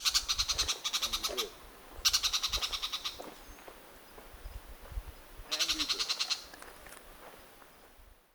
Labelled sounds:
Grey-backed Shrike (Lanius tephronotus)
- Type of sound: call
- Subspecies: tephronotus
- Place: Forest between Na Pe and Na Sao, Khamkeuth, Bolikhamsai, Laos
- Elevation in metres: 1200
- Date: 2024-01-27 15:00